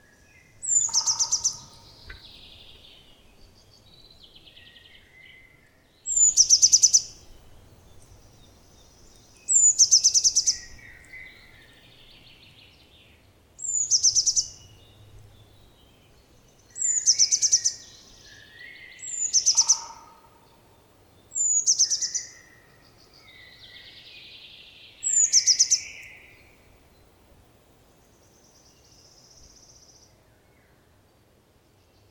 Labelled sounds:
Eurasian Blue Tit (Cyanistes caeruleus)
- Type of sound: call
- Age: adult
- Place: Gmina Izabelin, Kampinos national park, Poland
- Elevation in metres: 100
- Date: 2019-03-11 07:30
- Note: near to the hollow